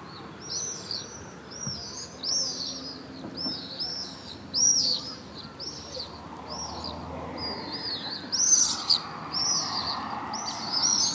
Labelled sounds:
Pallid Swift (Apus pallidus)
- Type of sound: flight call